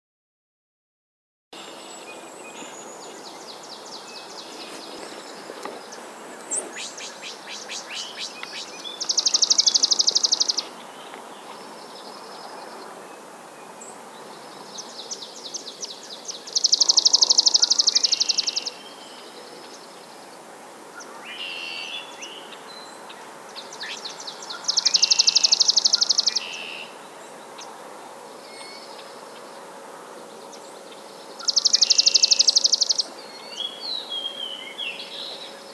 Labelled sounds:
Swamp Sparrow (Melospiza georgiana)
- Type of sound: song
- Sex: male
- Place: Harmony (near Niobe), Chautauqua County, New York, United States
- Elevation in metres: 440
- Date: 2023-04-09 08:30
- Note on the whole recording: Habitat: Shrub Swamp. High Pass Filter Used at 250 hZ, Normalized to -3dB. Background Species: Blue Jay, Song Sparrow, Red-winged Blackbird, Mourning Dove, Fox Sparrow, Northern Cardinal